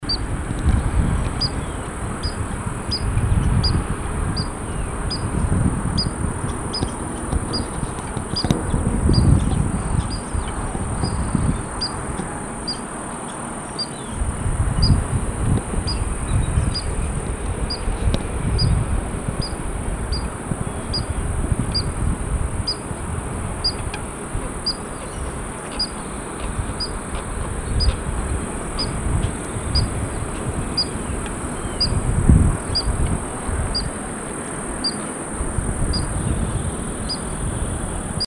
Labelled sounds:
Spotted Sandpiper (Actitis macularius)
- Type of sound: alarm call
- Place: Laguna Las Pintitas, San Pedro Tlaquepaque, Jalisco, Mexico
- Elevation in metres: 1500
- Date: 2015-10-21 10:30